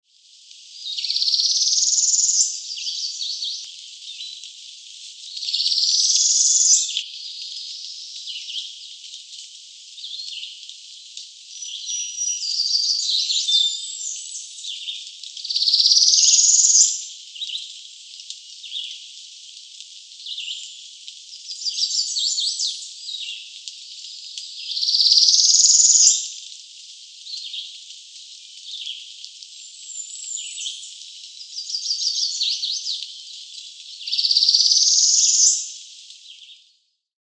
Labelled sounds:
Northern Parula (Setophaga americana)
- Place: Kenora, Ontario, Canada
- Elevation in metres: 500
- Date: 2006-06-10 07:00